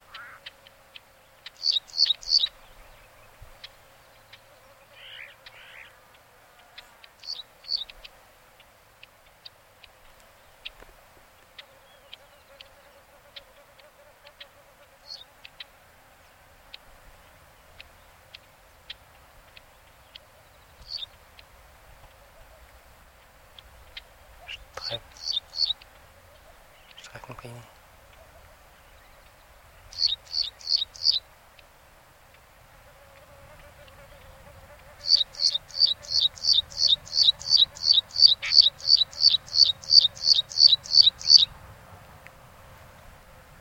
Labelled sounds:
Graceful Prinia (Prinia gracilis)
- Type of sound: song
- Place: Wadi Darbat, Dhofar, Oman
- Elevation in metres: 280
- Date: 2013-02-07 18:00